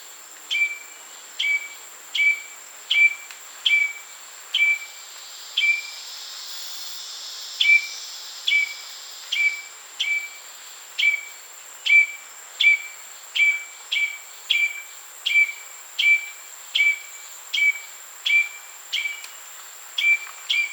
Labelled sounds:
Stripe-throated Wren (Cantorchilus leucopogon)
- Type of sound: call
- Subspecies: leucopogon
- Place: Rio Canandé Reserve, Esmeraldas, Ecuador
- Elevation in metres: 300
- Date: 2012-03-20 12:17